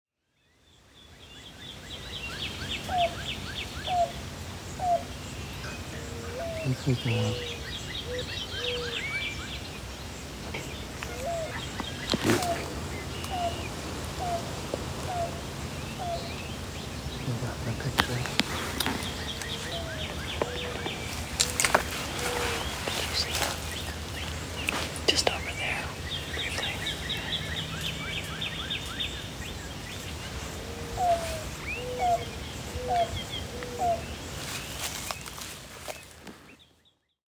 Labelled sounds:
Yellow-billed Cuckoo (Coccyzus americanus)
- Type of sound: song
- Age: adult
- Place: Bolivar Peninsula, Galveston County, Texas, United States
- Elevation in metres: 0
- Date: 2023-05-02 19:10
- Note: Natural vocalization from riparian area 10 feet into tree